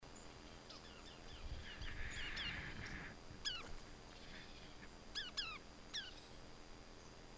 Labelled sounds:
Rufous-crowned Sparrow (Aimophila ruficeps)
- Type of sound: call
- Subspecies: scottii
- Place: Silver Creek, Cave Creek Canyon, Cochise County, Arizona, United States
- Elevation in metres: 1500
- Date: 2010-10-26 07:55
- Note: 4th cut; first call series partly off mic